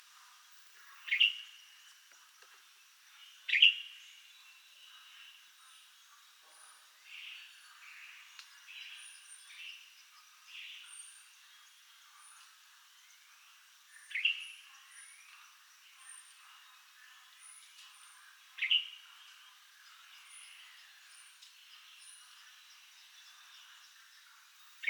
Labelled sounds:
Flame-colored Tanager (Piranga bidentata)
- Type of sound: call
- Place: track to peak nr Quetzal camp, El Triunfo, Mexico
- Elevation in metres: 2300
- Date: 2022-03-23 05:00